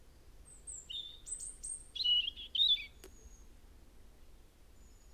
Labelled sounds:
European Robin (Erithacus rubecula)
- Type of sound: song
- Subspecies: melophilus
- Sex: male
- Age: adult
- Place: Ryedale District (near West Lutton), North Yorkshire, England, United Kingdom
- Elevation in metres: 110
- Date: 2022-01-23 08:44